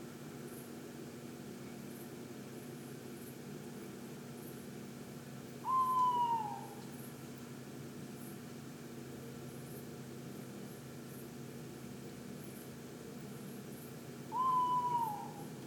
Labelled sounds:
Tawny Owl (Strix aluco)
- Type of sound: song
- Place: Jauche, Brabant Wallon, Wallonie, Belgium
- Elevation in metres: 100
- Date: 2021-08-14 02:34